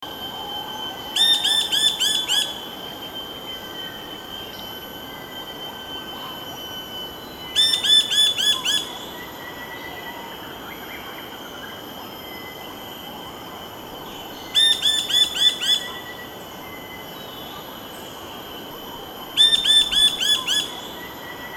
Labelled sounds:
Crimson-winged Woodpecker (Picus puniceus)
- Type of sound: song
- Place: Amo, Temburong District, Brunei
- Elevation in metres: 100
- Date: 2019-04-30 07:00